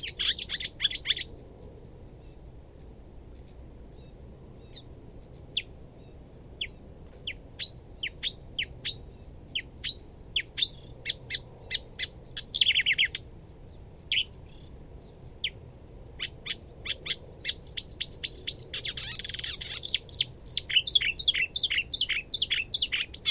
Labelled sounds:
Marsh Warbler (Acrocephalus palustris)
- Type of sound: song